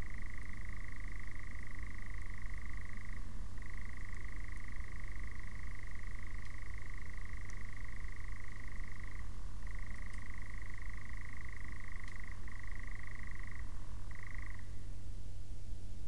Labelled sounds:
European Nightjar (Caprimulgus europaeus)
- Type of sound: song